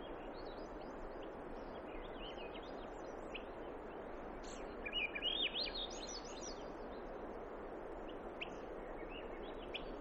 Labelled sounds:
Swainson's Thrush (Catharus ustulatus)
- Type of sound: song